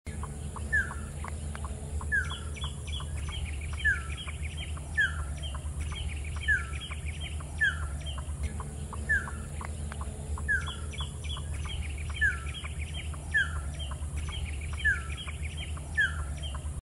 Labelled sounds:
Ruddy Kingfisher (Halcyon coromanda)
- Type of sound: song
- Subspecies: coromanda
- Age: adult
- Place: Sekinchan, Selangor, Malaysia
- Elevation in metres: 10
- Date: 2021-02-28 11:00